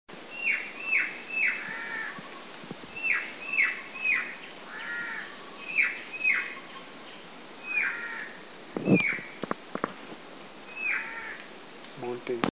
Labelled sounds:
Albertine Sooty Boubou (Laniarius holomelas)
- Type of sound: call
- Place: Rubanda, Kabale, Western Region, Uganda
- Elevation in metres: 2300
- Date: 2015-07-13 09:20
- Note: Note that the MP3 file carries in its title a wrong species name due to initial misidentification